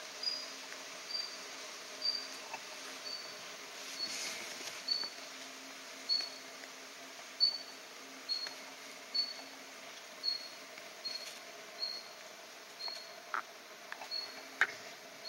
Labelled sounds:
Sakhalin Leaf Warbler (Phylloscopus borealoides)
- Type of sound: call